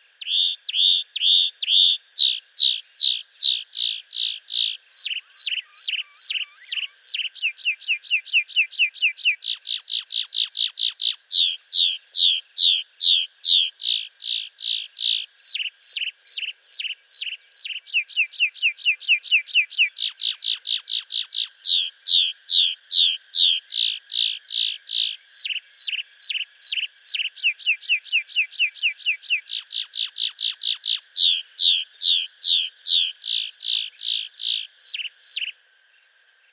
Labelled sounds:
Alpine Pipit (Anthus gutturalis)
- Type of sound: song